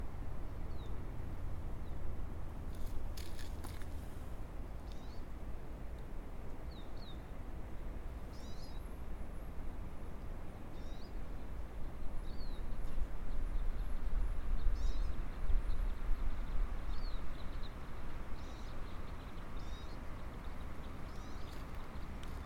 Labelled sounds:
Eurasian Siskin (Spinus spinus)
- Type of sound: flight call
- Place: Great Britain, Hertfordshire, England, United Kingdom
- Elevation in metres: 160
- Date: 2020-01-04 10:32